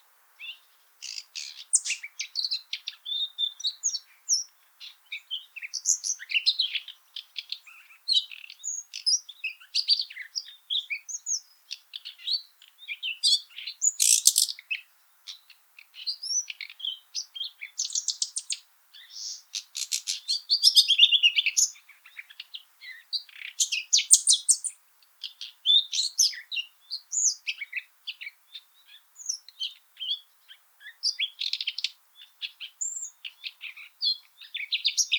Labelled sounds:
Common Nightingale (Luscinia megarhynchos)
- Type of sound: song